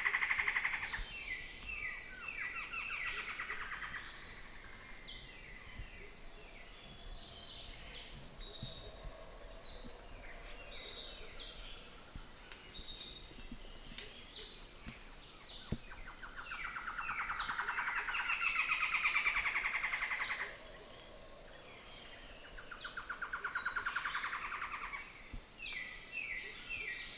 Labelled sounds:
Black-headed Trogon (Trogon melanocephalus)
- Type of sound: song